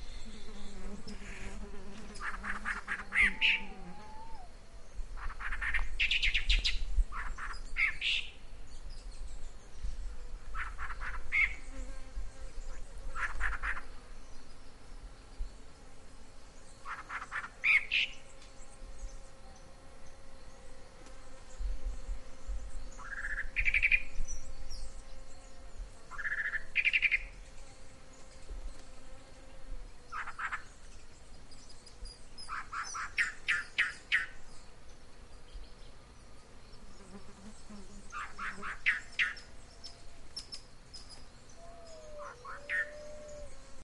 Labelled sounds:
Long-tailed Mockingbird (Mimus longicaudatus)
- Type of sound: song